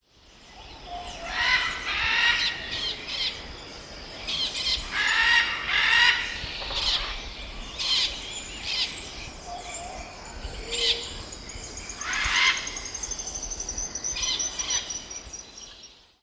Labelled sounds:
Military Macaw (Ara militaris)
- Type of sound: song
- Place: Altamira Edo Barinas, Venezuela
- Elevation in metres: 750
- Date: 2008-01-11 00:00